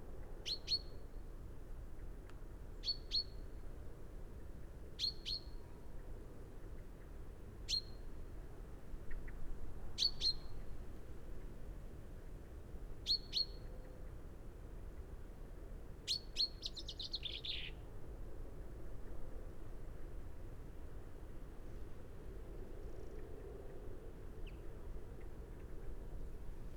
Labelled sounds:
Common Chaffinch (Fringilla coelebs)